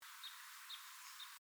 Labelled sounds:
Red Crossbill (Loxia curvirostra)
- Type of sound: flight call
- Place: Naturpark Stromberg-Heuchelberg, Baden-Württemberg, Germany
- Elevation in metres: 400
- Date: 2013-12-29
- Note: Type N3. (Identification by Julien Rochefort as Type Y)